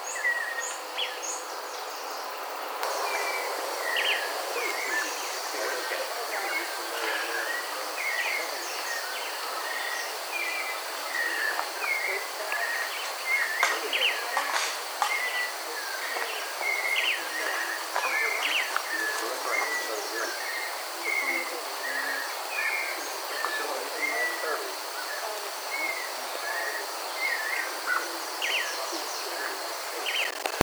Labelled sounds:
White-necked Thrush (Turdus albicollis)